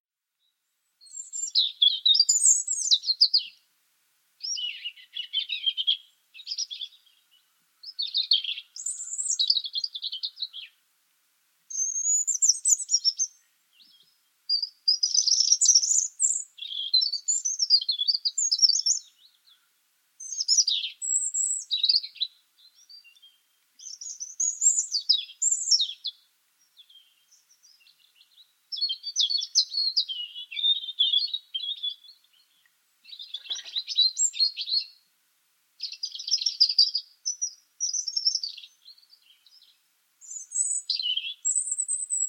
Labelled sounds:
European Robin (Erithacus rubecula)
- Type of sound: song
- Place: Hägendorf, Olten, Solothurn, Switzerland
- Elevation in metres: 500
- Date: 2020-12-20 06:15